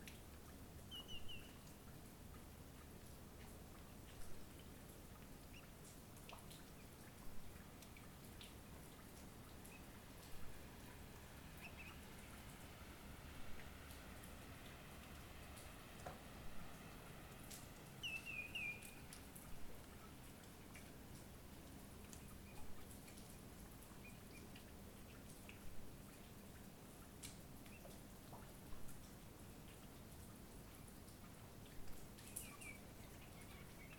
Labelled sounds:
Common Greenshank (Tringa nebularia)
- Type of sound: nocturnal flight call
- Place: Amersfoort, Amersfoort, Utrecht, Netherlands
- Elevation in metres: 10
- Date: 2021-07-27 03:25